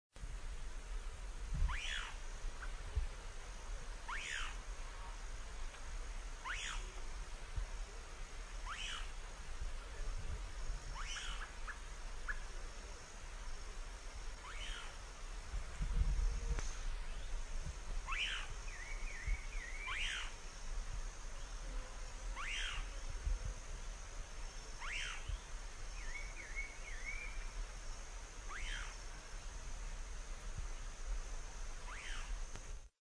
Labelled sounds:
Tufted Antshrike (Mackenziaena severa)
- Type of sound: call
- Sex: female, male
- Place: Reserva Guaraní, Misiones, -26.55, -54.13, Argentina
- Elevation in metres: 460
- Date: 2005-02-27 09:30
- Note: Calls of one antshrike of unknown sex